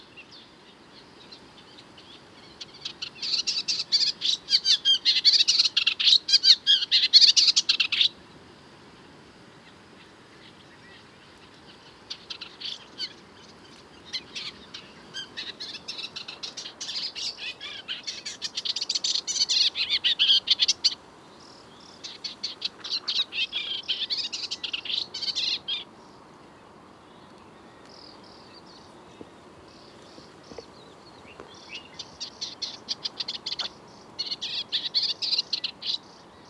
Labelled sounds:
Eastern Olivaceous Warbler (Iduna pallida)
- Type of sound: song
- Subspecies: elaeica
- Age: adult
- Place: Göksu deltası, Silifke, Mersin, Turkey
- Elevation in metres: 0
- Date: 2023-05-06 07:30